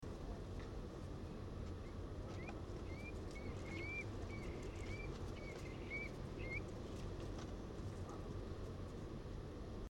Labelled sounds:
Eurasian Stone-curlew (Burhinus oedicnemus)
- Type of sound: nocturnal flight call
- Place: Premià de Mar, Spain
- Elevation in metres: 0
- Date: 2020-04-28 22:00